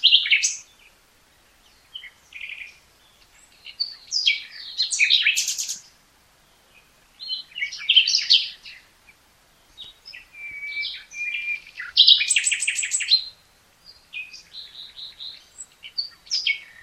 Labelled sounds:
Common Nightingale (Luscinia megarhynchos)
- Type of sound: song